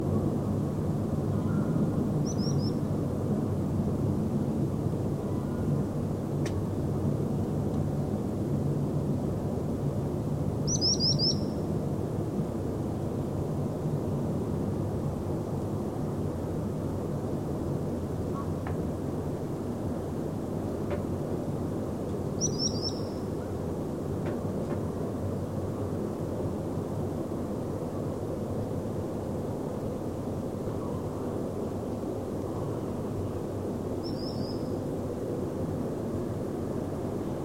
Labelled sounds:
Common Sandpiper (Actitis hypoleucos)
- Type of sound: call
- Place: Driel, Overbetuwe, Gelderland, Netherlands
- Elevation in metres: 10
- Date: 2019-08-23 05:00